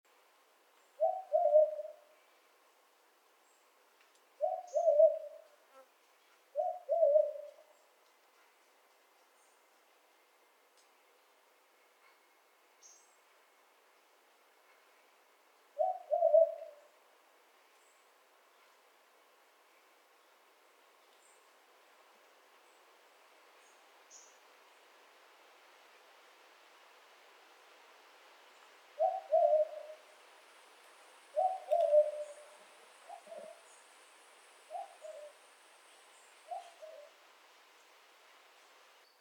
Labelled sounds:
Plumbeous Pigeon (Patagioenas plumbea)
- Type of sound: song
- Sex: male
- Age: adult
- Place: Sadiri Lodge, Bolivia
- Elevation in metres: 900
- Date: 2023-11-03 13:59
- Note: not seen; one singing, joined briefly by a second, then both silent